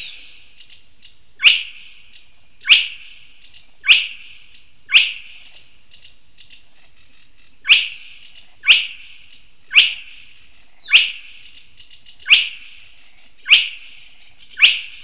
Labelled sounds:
Spotted Crake (Porzana porzana)
- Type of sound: song